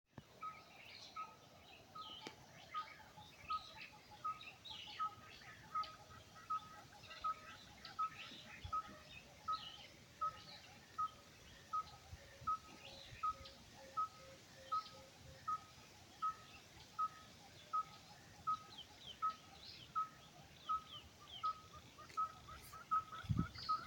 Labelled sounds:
Yellow-fronted Tinkerbird (Pogoniulus chrysoconus)
- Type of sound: call
- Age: adult
- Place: Tumu, Sissala West, Upper West Region, Ghana
- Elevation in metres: 320
- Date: 2022-05-18 08:00